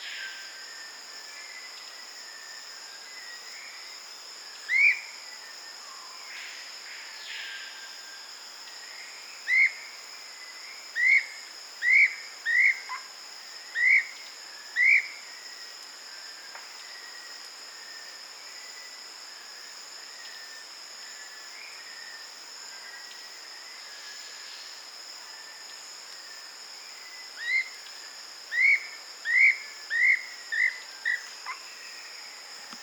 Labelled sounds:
White-fronted Manakin (Lepidothrix serena)
- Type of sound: song